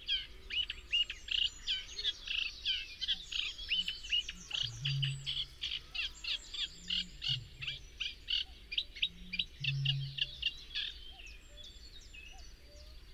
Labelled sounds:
Eurasian Reed Warbler (Acrocephalus scirpaceus)
- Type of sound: song